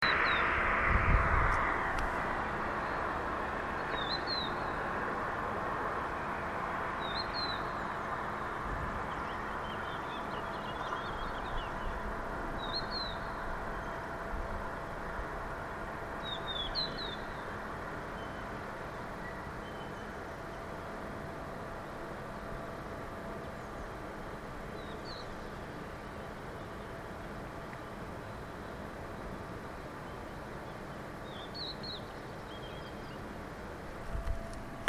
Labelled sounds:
Crested Lark (Galerida cristata)
- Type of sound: call
- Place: Lučenec, Lučenec, Banskobystrický kraj, Slovakia
- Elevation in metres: 50
- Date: 2018-07-06 05:00